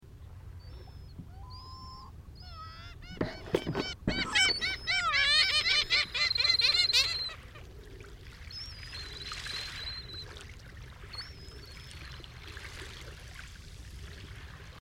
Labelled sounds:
Sooty Gull (Ichthyaetus hemprichii)
- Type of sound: call
- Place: Duba, Tabuk Province, Saudi Arabia
- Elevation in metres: 10
- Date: 2020-10-27 08:30